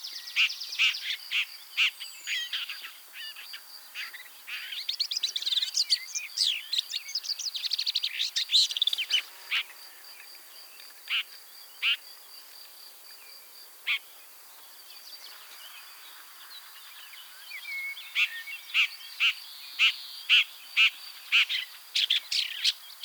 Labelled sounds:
Red-backed Shrike (Lanius collurio)